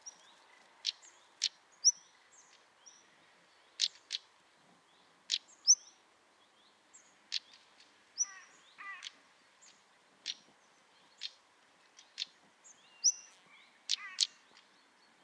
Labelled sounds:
European Stonechat (Saxicola rubicola)